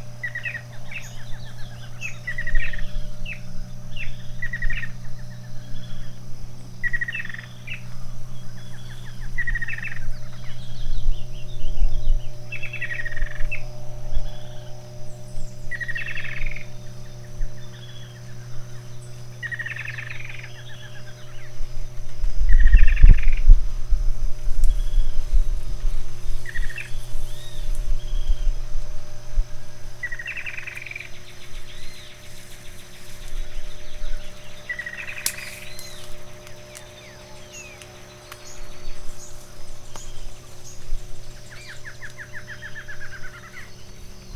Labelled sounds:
Black-and-white Antbird (Myrmochanes hemileucus)
- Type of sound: song
- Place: Isla La nueva, Mocagua, Puerto Nariño, Amazonas., Colombia
- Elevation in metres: 60
- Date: 2021-07-31 07:30